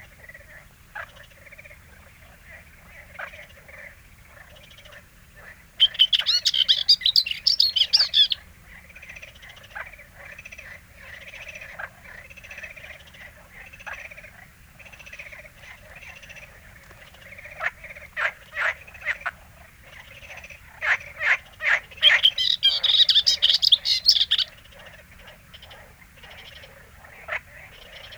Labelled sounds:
Moustached Warbler (Acrocephalus melanopogon)
- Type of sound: song